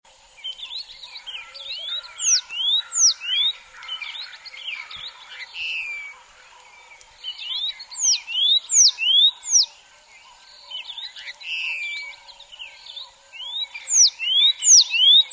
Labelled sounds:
Golden-breasted Bunting (Emberiza flaviventris)
- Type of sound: call
- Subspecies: flaviventris
- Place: Kruger NP, South Africa
- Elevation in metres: 275
- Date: 2009-12-24 5:38